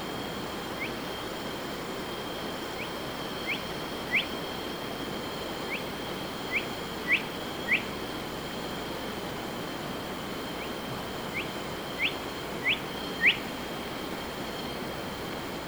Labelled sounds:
Golden-backed Whistler (Pachycephala aurea)